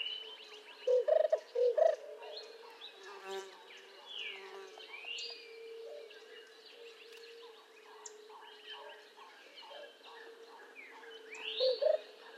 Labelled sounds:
Russet-crowned Motmot (Momotus mexicanus)
- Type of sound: call